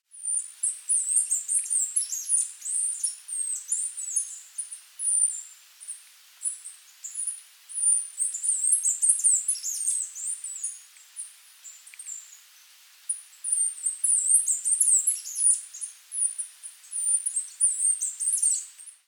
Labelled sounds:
Chestnut-capped Brushfinch (Arremon brunneinucha)
- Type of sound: song
- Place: Sevegre Lodge, San Gerardo de Dota, Costa Rica
- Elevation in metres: 2200
- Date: 2019-07-19 08:00
- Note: Singing unseen near the upper parking lot at the lodge